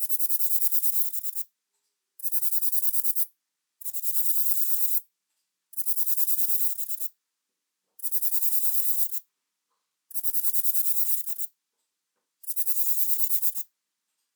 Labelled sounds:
Catalan Saddle Bush-cricket (Sorapagus catalaunicus)